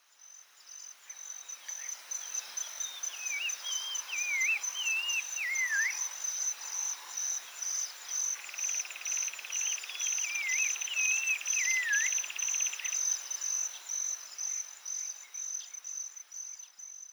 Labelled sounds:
Black-crowned Tchagra (Tchagra senegalus)
- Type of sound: song
- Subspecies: armenus
- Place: Mbuela, Kisantu, Bas-Congo, Congo (Democratic Republic)
- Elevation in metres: 550
- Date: 2017-03-26 07:30